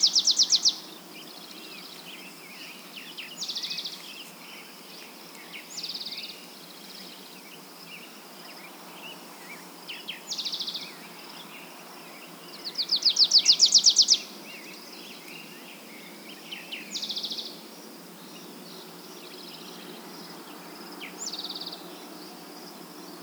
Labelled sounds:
Grace's Warbler (Setophaga graciae)
- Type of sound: song